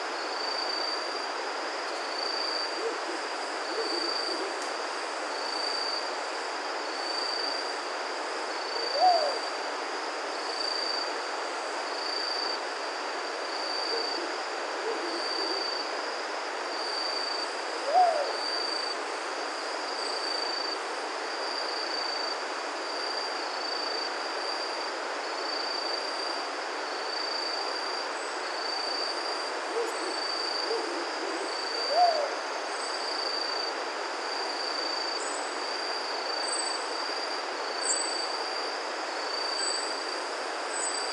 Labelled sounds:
African Wood Owl (Strix woodfordii)
- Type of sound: call